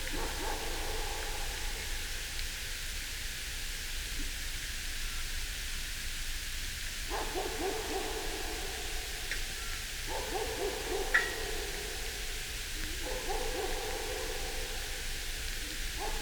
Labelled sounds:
Eurasian Pygmy Owl (Glaucidium passerinum)
- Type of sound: song